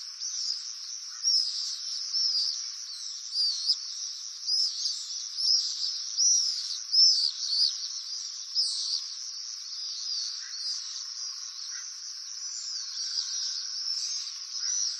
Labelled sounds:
Pallid Swift (Apus pallidus)
- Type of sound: flight call